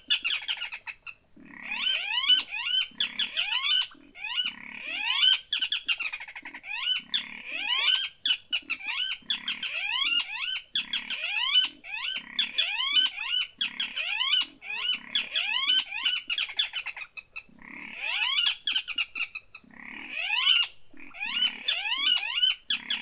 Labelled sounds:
Blackish Rail (Pardirallus nigricans)
- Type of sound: song